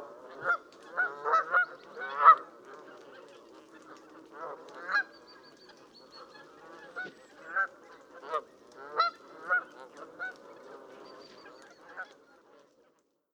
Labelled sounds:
Canada Goose (Branta canadensis)
- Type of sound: call